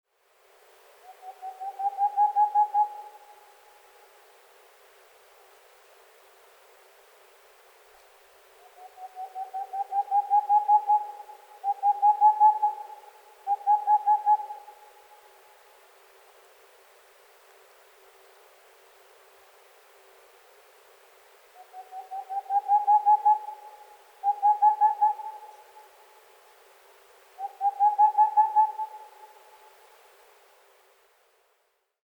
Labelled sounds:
Boreal Owl (Aegolius funereus)
- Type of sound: song
- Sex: male
- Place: Gmina Krzynowłoga Mała (near Grabowo-Zawady), Przasnysz County, Masovian Voivodeship, Poland
- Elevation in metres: 190
- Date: 2014-03-08 18:30
- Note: Habitat: old coniferous forest